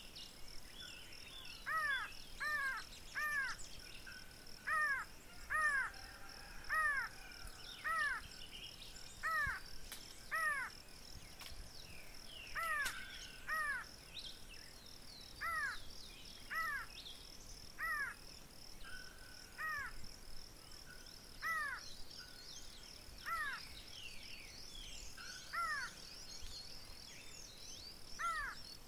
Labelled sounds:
Variable Antshrike (Thamnophilus caerulescens)
- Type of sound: call